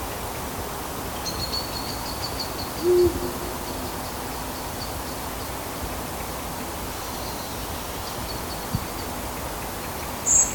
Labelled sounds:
Eurasian Eagle-Owl (Bubo bubo)
- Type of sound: song
- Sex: female, male
- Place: Mölndal, Mölndal Municipality, Västra Götalands län, Sweden
- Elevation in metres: 40
- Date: 2020-11-08 16:45